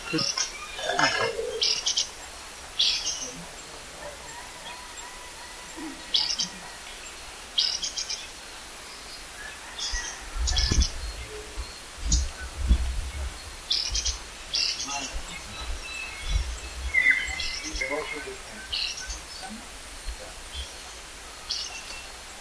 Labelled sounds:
Palawan Bulbul (Alophoixus frater)
- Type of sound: call
- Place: Sabang, Palawan, Philippines
- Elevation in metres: 110
- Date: 2015-01-29 07:30